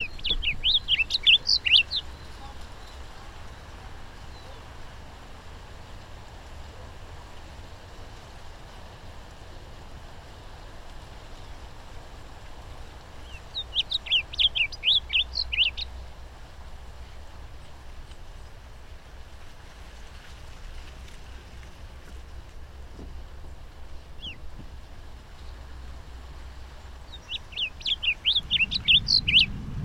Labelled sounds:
Blue Grosbeak (Passerina caerulea)
- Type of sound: song
- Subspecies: eurhyncha
- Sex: male
- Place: Cumbres de Aquila, Ver, Mexico
- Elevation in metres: 2500
- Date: 2015-08-02 09:30
- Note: wildtronics the bird you heard it's the one you see